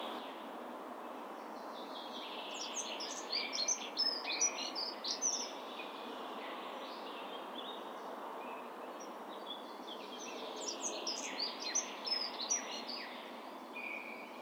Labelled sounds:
Dunnock (Prunella modularis)
- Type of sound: song
- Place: Fischach (near Augsburg), Schwaben, Bayern, Germany
- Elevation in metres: 500
- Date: 2016-06-13 07:30
- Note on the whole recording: in beech wood -- sound was trapped .(hab.AA) ...vielen dank an 'katha u. max', die meinen recorder vorort brachten!